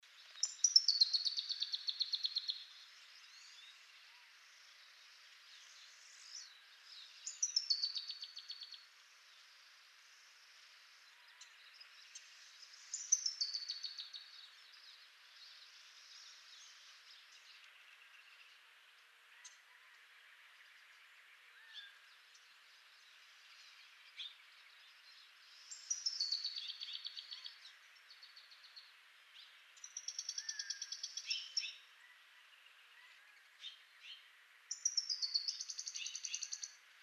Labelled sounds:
Pyrrhuloxia (Cardinalis sinuatus)
- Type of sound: call
- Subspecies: sinuatus
- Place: Portal, Arizona, United States
- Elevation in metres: 1400
- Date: 2015-04-23 07:35
- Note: tinkle call series